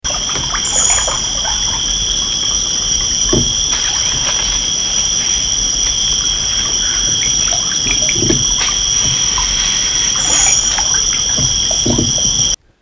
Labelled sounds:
Blue-eared Kingfisher (Alcedo meninting)
- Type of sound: call
- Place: Tawi-Tawi, Sulu Archipelago, Philippines
- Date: 1996-01-01
- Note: flight calls in mangroves